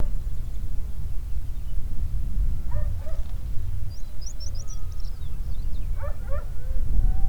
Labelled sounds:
Horned Lark (Eremophila alpestris)
- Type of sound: song, barking dog
- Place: Embalse de la Copa, Toca, Boyacá, Colombia
- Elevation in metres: 2700
- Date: 2018-11-28 09:30